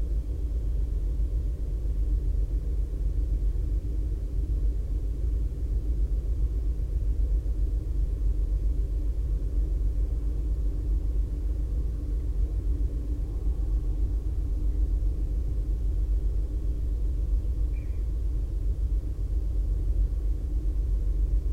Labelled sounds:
Eurasian Dotterel (Charadrius morinellus)
- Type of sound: nocturnal flight call